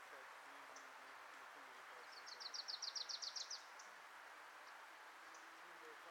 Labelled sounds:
Grace's Warbler (Setophaga graciae)
- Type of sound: song
- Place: Joya Grande, San Antonio de Oriente, Departamento de Francisco Morazán, Honduras
- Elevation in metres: 1200
- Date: 2016-12-29 11:20
- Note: Recording filtered. Mid-canopy of lower pine-oak zone